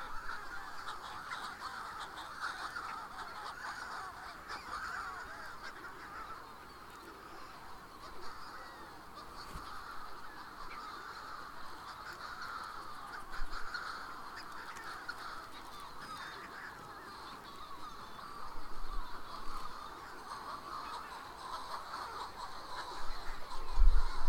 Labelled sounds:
Manx Shearwater (Puffinus puffinus)